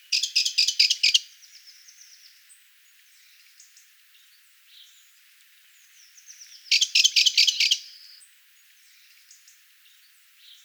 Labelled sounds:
Sardinian Warbler (Curruca melanocephala)
- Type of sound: call
- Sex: male
- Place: Località Poderone, Magliano in Toscana, Grosseto, Italy
- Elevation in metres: 130
- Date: 2013-03-04 07:30